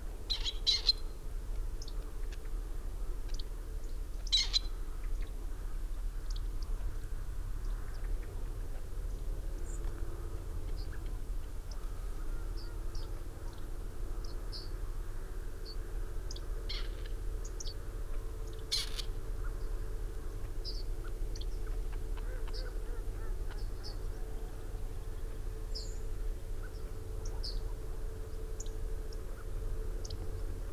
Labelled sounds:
Grey Partridge (Perdix perdix)
- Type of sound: call